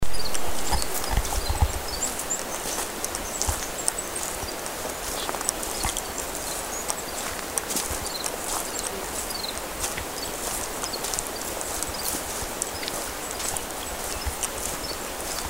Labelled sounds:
European Crested Tit (Lophophanes cristatus)
- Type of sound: call
- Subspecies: abadiei
- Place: Plateau de Beille, Pech, Midi-Pyrenees, France
- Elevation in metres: 1800
- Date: 2011-05-15
- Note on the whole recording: Two birds moving away from me through low cover calling quietly which is more than I can say about my footsteps!